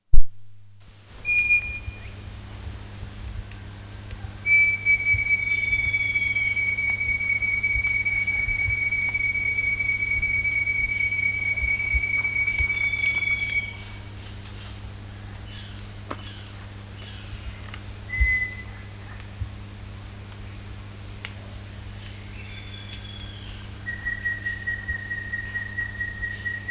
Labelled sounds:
Southern Nightingale-Wren (Microcerculus marginatus)
- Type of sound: song
- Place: Pantiacolla Lodge, Madre de Dios, Peru
- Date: 2001-10-09
- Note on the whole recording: series of songs. Habitat: Evergreen lowland forest, Terra firme forest. Ref: PC12B533